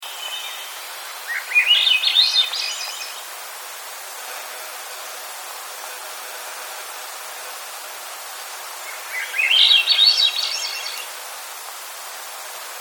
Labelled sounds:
Swainson's Thrush (Catharus ustulatus)
- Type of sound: song
- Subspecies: ustulatus
- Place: Salmon Creek Road, Sonoma County, California, United States
- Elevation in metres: 20
- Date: 2023-07-25 13:14